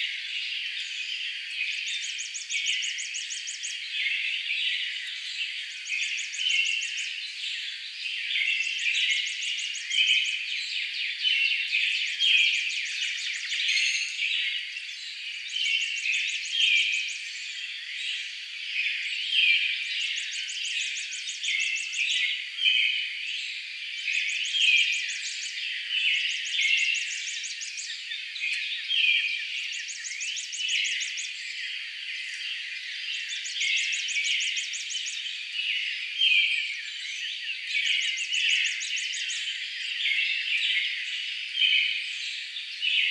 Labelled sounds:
Chipping Sparrow (Spizella passerina)
- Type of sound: call